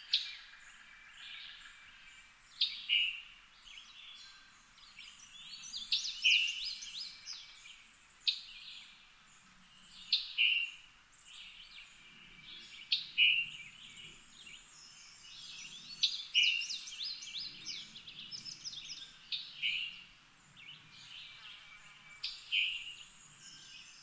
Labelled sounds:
Scarlet Tanager (Piranga olivacea)